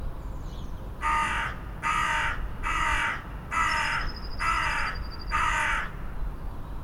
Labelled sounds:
Carrion Crow (Corvus corone)
- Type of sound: song
- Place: Arnhem, Arnhem, Gelderland, Netherlands
- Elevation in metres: 10
- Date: 2015-10-04 09:00
- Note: loud and clear!